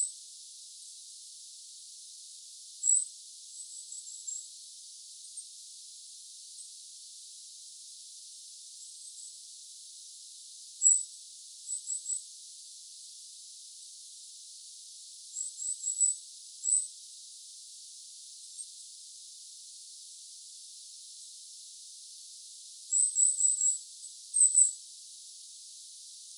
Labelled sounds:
Goldcrest (Regulus regulus)
- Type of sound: call